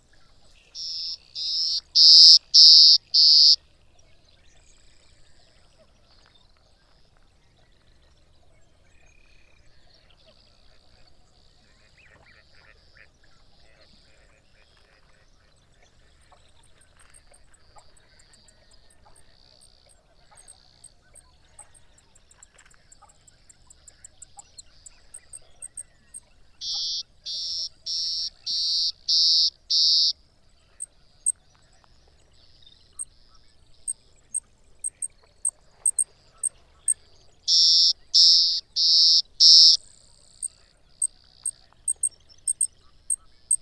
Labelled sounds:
Clay-colored Sparrow (Spizella pallida)